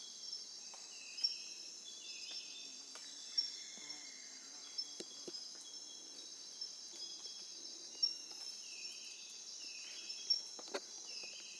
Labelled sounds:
Black-capped Becard (Pachyramphus marginatus)
- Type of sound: song
- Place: Rio Preto da Eva, State of Amazonas, Brazil
- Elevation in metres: 110
- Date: 2018-07-17 05:40